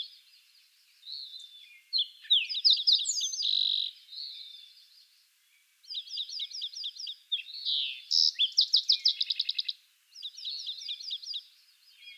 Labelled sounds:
Green-tailed Towhee (Pipilo chlorurus)
- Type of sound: dawn song